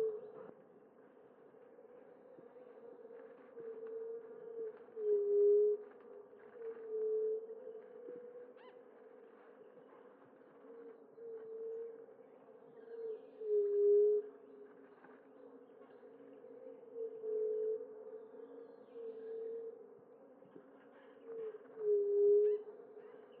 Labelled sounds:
White-tipped Dove (Leptotila verreauxi)
- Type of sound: song